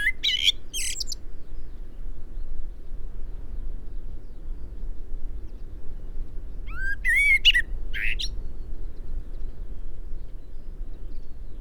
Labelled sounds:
Common Blackbird (Turdus merula)
- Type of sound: song